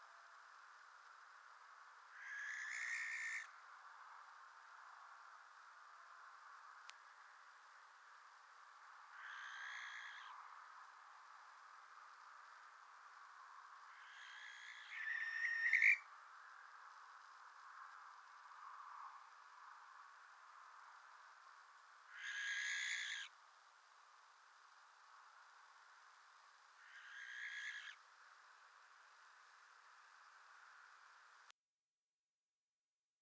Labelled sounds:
Western Barn Owl (Tyto alba)
- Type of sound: call